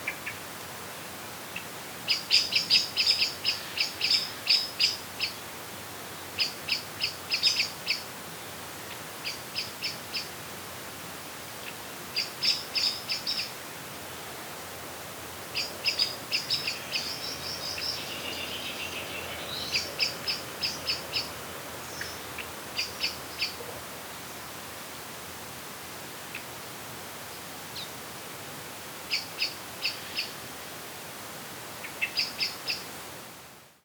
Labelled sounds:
Common Blackbird (Turdus merula)
- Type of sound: alarm call